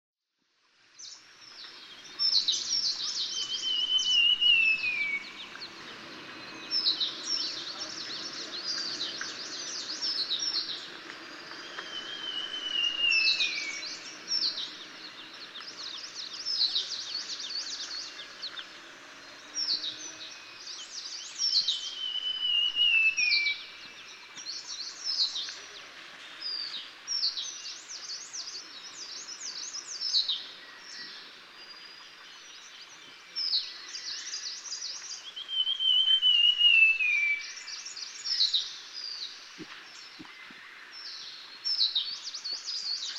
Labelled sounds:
Grey Sibia (Heterophasia gracilis)
- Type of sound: song
- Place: Shilong - Cherrapunjee rd, Meghalaya, India
- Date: 2018-03-27 08:00